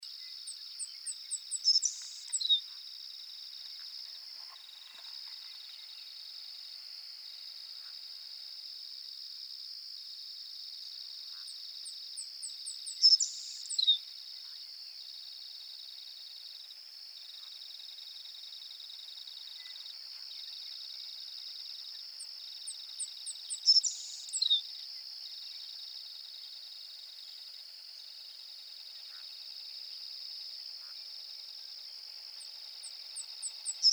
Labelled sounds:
Savannah Sparrow (Passerculus sandwichensis)
- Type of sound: song
- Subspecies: rufofuscus
- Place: Madera, Madera, Chihuahua, Mexico
- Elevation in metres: 2000
- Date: 2013-08-11 07:40
- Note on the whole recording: subspecies of Friedmann, Griscom, & Moore; in IOC terms, I would guess subsumed into brunnescens, but I'm not sure; Individual No 2, 1st recording